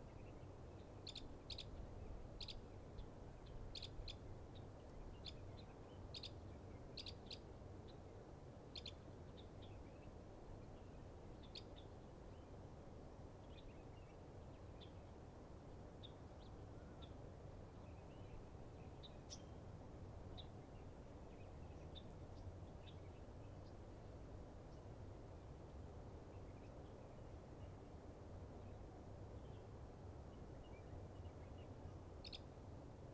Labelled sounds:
Arabian Green Bee-eater (Merops cyanophrys)